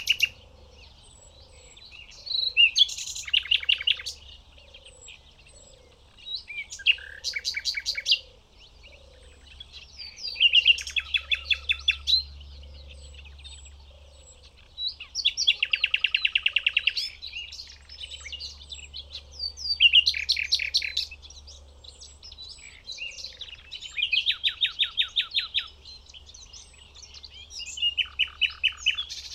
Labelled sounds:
Common Nightingale (Luscinia megarhynchos)
- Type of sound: song